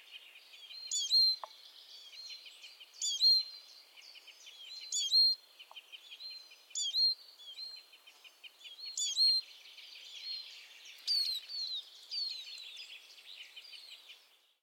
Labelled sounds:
Eurasian Siskin (Spinus spinus)
- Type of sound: call